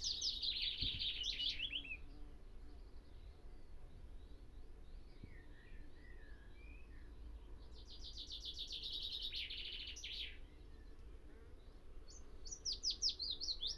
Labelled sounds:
Willow Warbler (Phylloscopus trochilus)
- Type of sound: song